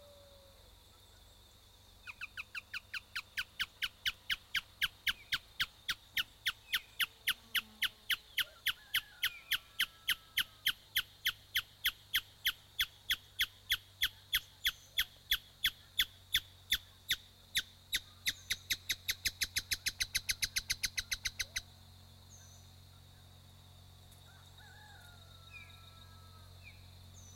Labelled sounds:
Diamantina Tapaculo (Scytalopus diamantinensis)
- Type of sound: song
- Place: rio Paraguacu at KM270 on BA-142, Barra da Estiva, Bahia, Brazil
- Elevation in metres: 1083
- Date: 2012-07-21 06:23